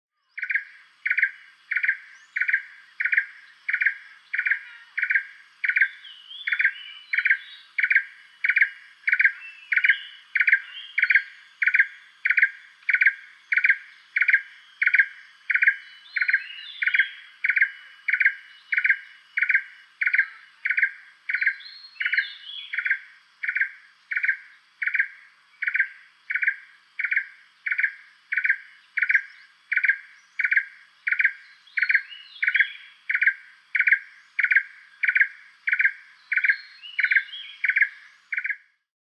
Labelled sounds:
Blue-eared Barbet (Psilopogon duvaucelii)
- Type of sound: song
- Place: Tahan hide. Taman Negara, Pahang, Malaysia
- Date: 2014-06-05 16:30